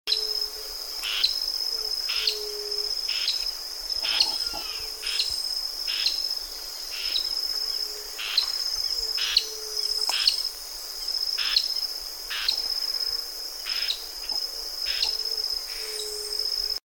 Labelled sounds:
Dusky-tailed Antbird (Drymophila malura)
- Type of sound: call
- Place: PROCOSARA, PN San Rafael, Paraguay
- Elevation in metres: 300
- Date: 2007-03-29